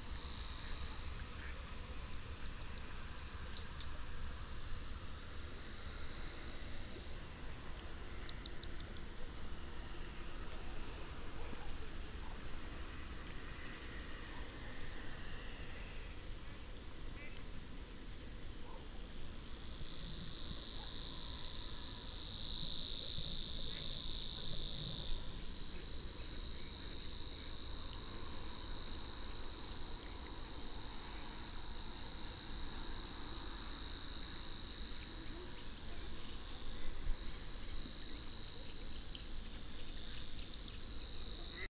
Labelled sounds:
Common Sandpiper (Actitis hypoleucos)
- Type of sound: flight call